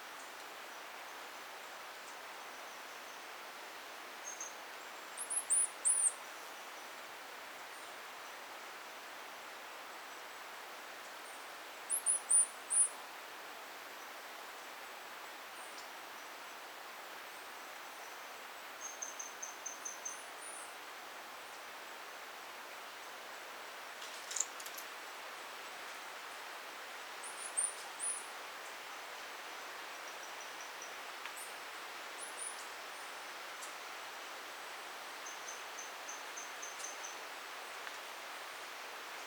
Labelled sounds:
Glistening-green Tanager (Chlorochrysa phoenicotis)
- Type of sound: song